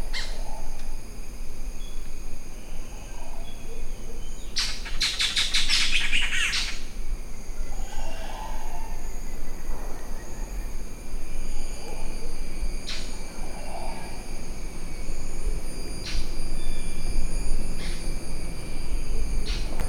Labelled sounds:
Black-headed Saltator (Saltator atriceps)
- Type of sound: call